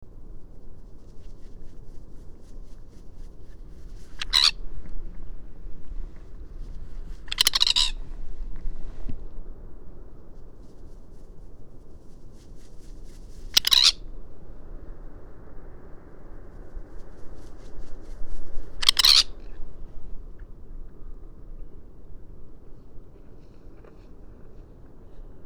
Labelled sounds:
Sabine's Gull (Xema sabini)
- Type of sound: flight call
- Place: Svalbard, Norway
- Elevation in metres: 20
- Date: 2007-07-04